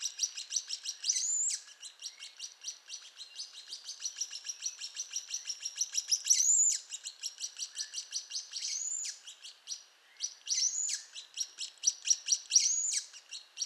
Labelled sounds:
Sulphur-bellied Flycatcher (Myiodynastes luteiventris)
- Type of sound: call